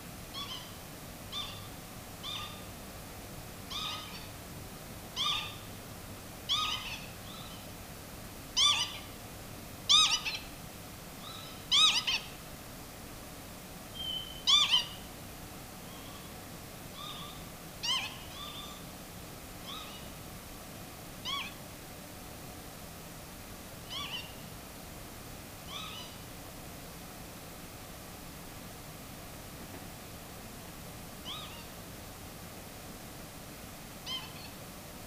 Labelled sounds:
Northern Lapwing (Vanellus vanellus)
- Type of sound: call, flight call, nocturnal flight call
- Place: Rochefort, Charente-Maritime, Nouvelle-Aquitaine, France
- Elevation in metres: 10
- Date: 2024-02-01 01:30
- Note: a golden plover call among the calls of the lapwing